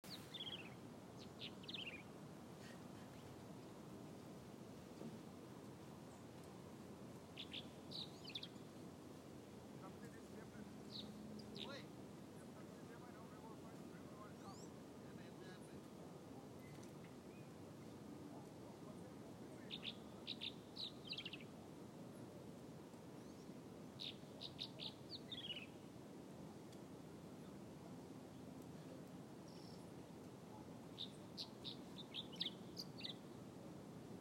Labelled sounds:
Brown-chested Martin (Progne tapera)
- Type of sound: song
- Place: Mogi das Cruzes, São Paulo, Brazil
- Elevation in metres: 750
- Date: 2018-05-03 08:30